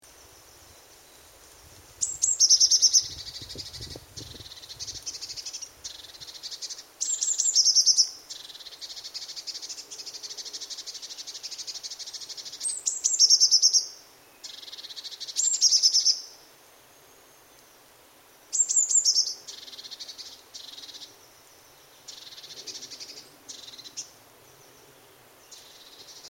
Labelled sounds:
Eurasian Blue Tit (Cyanistes caeruleus)
- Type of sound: call
- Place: La Teste-de-Buch, Gironde, Aquitaine, France
- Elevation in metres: 40